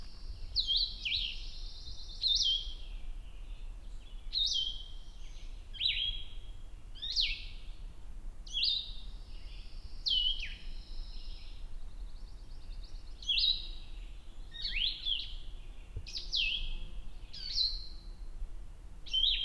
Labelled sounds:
Blue-headed Vireo (Vireo solitarius)
- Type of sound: song
- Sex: male
- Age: adult
- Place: Mountain Springs Rd., Bankhead National Forest, Lawrence County, Alabama, United States
- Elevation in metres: 300
- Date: 2021-04-13 09:30
- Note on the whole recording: Singing male in apparent established territory in mixed pine/hardwood forested ridge. Bird was about 30 feet above ground feeding in shortleaf pine tree